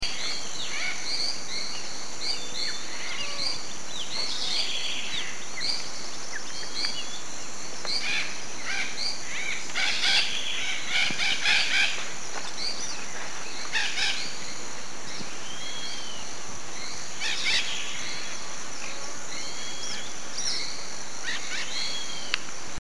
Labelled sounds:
Red-shouldered Macaw (Diopsittaca nobilis)
- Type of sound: song
- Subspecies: cumanensis
- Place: Boa Esperança dam, Guadalupe, Piauí State, Brazil
- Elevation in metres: 220
- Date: 2005-03-01 05:30
- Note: Semideciduous forest, by the edge of the dam